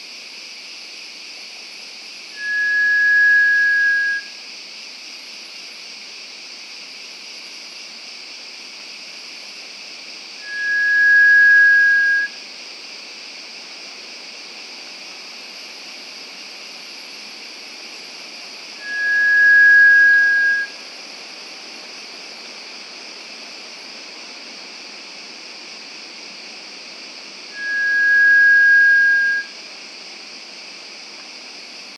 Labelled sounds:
Rail-babbler (Eupetes macrocerus)
- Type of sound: song